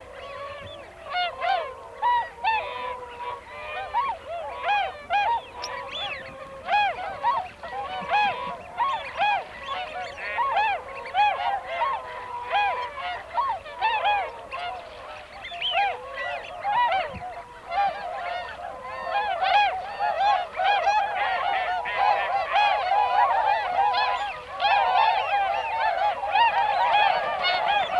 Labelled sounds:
Tundra Swan (Cygnus columbianus)
- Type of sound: call
- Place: Ouse Washes, Cambridgeshire, United Kingdom
- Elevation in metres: 0
- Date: 1987-02-01 08:00
- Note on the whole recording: flock at roost